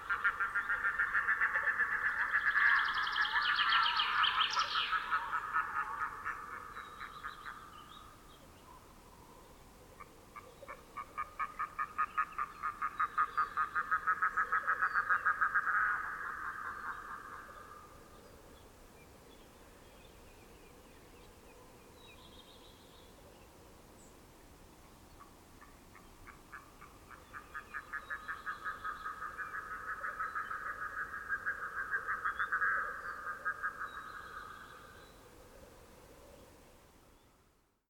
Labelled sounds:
Red-throated Loon (Gavia stellata)